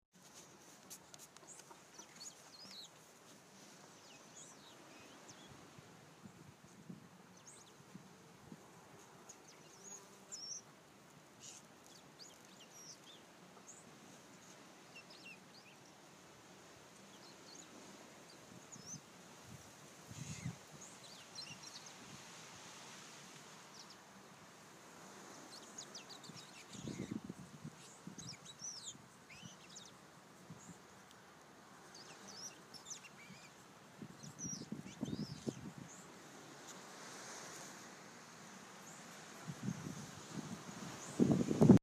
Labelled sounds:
Long-tailed Meadowlark (Leistes loyca)
- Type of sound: song
- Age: juvenile
- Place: El Chaltén, Lago Argentino Department, Santa Cruz, Argentina
- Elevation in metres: 400
- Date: 2015-01-28 15:00
- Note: Not a great recording but interesting to hear the juvenile's attempt at a song. Bird was probably about 15-20 ft away but singing very quietly, especially compared to the adult Long-tailed Meadowlark whose song can be ear-splittingly loud. Behaviour was normal, just walking around in grass at the edge of my campsite foraging